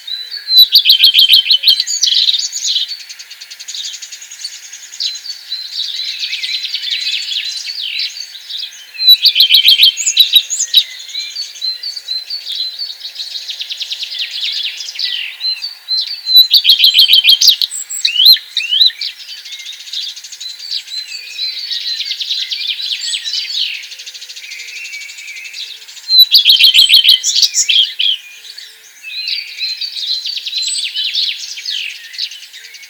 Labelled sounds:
Common Redstart (Phoenicurus phoenicurus)
- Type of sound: song